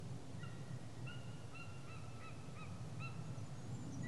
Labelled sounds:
Golden Eagle (Aquila chrysaetos)
- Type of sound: a “falling call” following after one single begging call
- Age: adult
- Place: Vindeln, Vindeln Municipality, Västerbottens län, Sweden
- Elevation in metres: 170
- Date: 2023-04-13 06:30
- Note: An unmodified, very special, “falling call”, following after one single begging call (for example in XC825207; updated); falling call of unknown function from adult of unknown sex. Recording from the assumed incubation period. Territory code: Vin99AC; coordinates given are not for that site but for the center of Vindeln in Vindeln municipality. The recording was made within approx. 500 m from the nest, with quite open terrain all way between; recorder being deployed in October 2022 with delayed start date until 11 March 2023. Habitat: hillside with coniferous forest of spruce (Picea abies) and pine (Pinus sylvestris), altidude: approx. 280-290 m asl